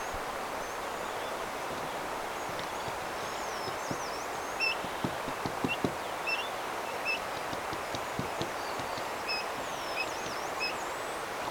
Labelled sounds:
Siberian Nuthatch (Sitta arctica)